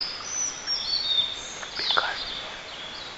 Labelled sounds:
Collared Flycatcher (Ficedula albicollis)
- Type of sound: song
- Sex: male
- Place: Bolshoy Kundysh, Russian Federation
- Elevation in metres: 120
- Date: 2012-05-05